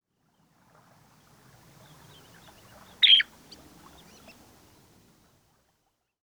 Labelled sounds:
Dunlin (Calidris alpina)
- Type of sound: call, flight call
- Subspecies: sakhalina
- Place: Jiuduansha Wetland National Nature Reserve, Shanghai, China
- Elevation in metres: 0
- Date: 2023-09-07 16:21